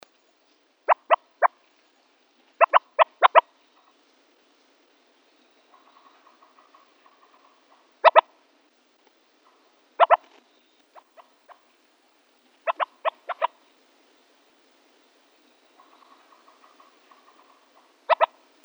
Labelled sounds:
Crested Coua (Coua cristata)
- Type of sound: song
- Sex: male
- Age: adult
- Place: Betakilotra, Ambato-Boina, Mahajanga Province, Madagascar
- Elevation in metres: 220
- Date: 2003-11-27 06:30